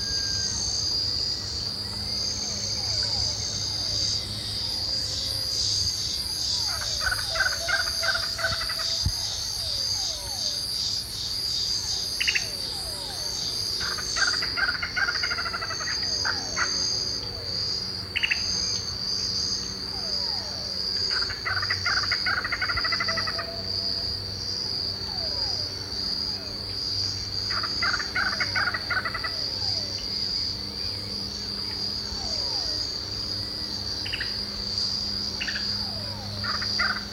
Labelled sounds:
Bananal Antbird (Cercomacra ferdinandi)
- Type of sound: song